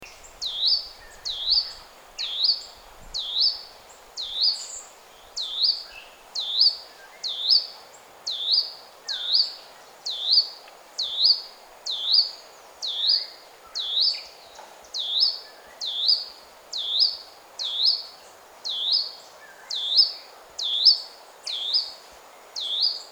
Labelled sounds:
Hutton's Vireo (Vireo huttoni)
- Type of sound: call
- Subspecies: pacificus
- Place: Reserva de la Chara Pinta (Tufted Jay Preserve), Sinaloa, Mexico
- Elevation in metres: 2200
- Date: 2015-04-14 13:19